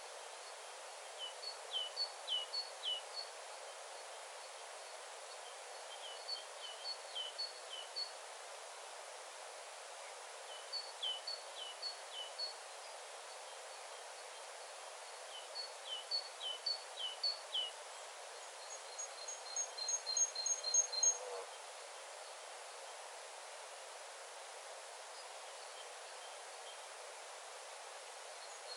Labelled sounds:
Great Tit (Parus major)